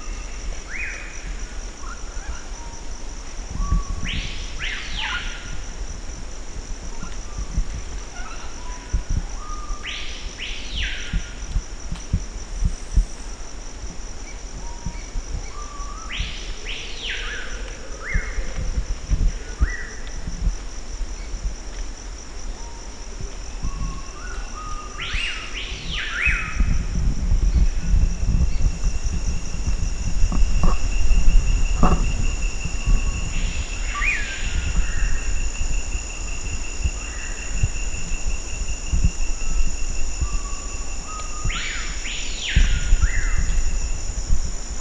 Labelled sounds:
Screaming Piha (Lipaugus vociferans)
- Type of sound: call